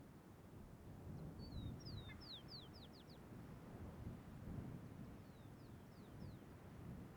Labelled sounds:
Rufous-collared Sparrow (Zonotrichia capensis)
- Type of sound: call, song
- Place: Lago Argentino Department, Santa Cruz Province, Argentina
- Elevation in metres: 190
- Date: 2017-12-04 12:30